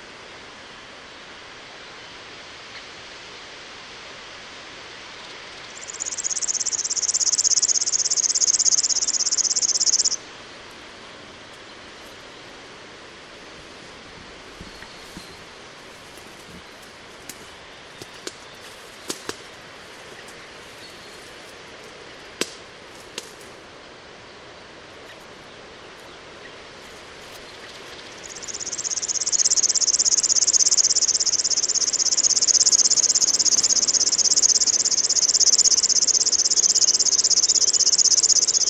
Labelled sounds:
River Warbler (Locustella fluviatilis)
- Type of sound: song